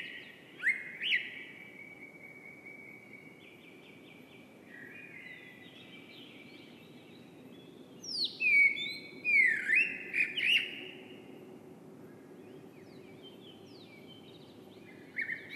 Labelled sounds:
Chinese Blackbird (Turdus mandarinus)